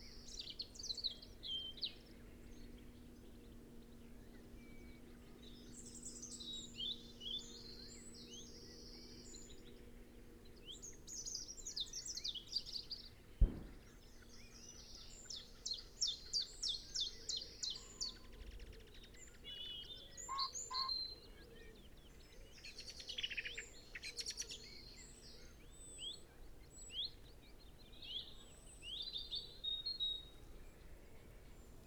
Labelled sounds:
European Robin (Erithacus rubecula)
- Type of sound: song